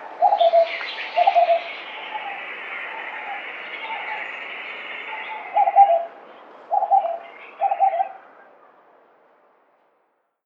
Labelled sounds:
Vinaceous Dove (Streptopelia vinacea)
- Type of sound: song